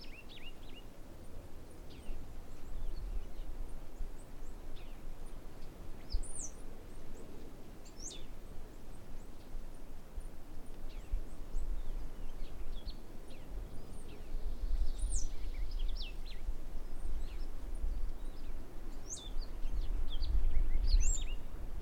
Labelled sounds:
Grey-browed Brushfinch (Arremon assimilis)